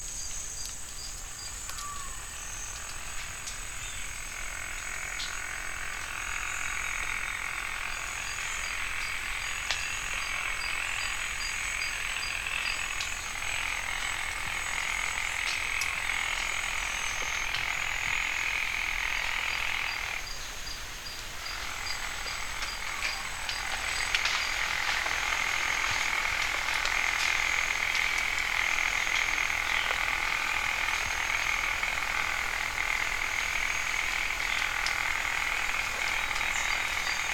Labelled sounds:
Cinnamon-rumped Foliage-gleaner (Philydor pyrrhodes)
- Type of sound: rattle
- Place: Rio Cristalino Jungle Lodge, Mato Grosso, Brazil
- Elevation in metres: 200
- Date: 2005-07-24 16:30